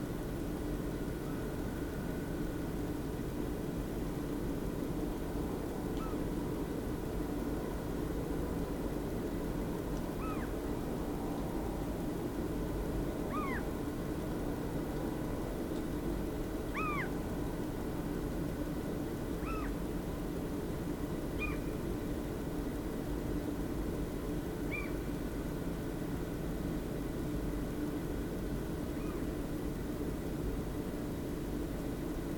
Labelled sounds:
Common Gull (Larus canus)
- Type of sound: nocturnal flight call
- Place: Uppsala, Uppsala, Uppsala län, Sweden
- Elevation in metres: 30
- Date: 2022-05-01 23:15
- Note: I presume some kind of gull. Very clean sounding and not really reminiscing of anything have rerded so far. Nocmig in suburban Uppsala with Teinga prabolic and Zoom F2